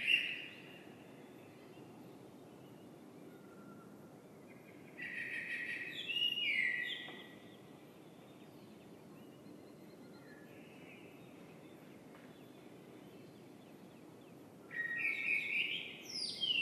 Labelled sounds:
Chinese Blackbird (Turdus mandarinus)